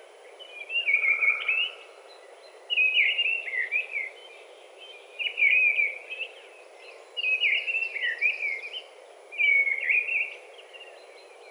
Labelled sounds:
Mistle Thrush (Turdus viscivorus)
- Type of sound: song